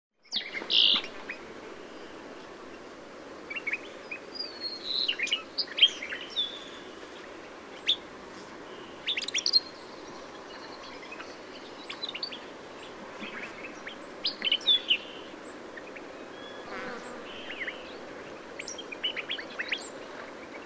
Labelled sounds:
Arabian Golden-winged Grosbeak (Rhynchostruthus percivali)
- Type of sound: call, song
- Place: Ayn Hamran, Dhofar, Oman
- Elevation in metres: 90
- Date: 2014-01-07 09:56
- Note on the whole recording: Bird foraging in the morning sun in top of tree bearing small green fruit, in between singing and calling. Recording Equipment: Telinga Pro 7 Stereo Dat Mic, Sounddevices 702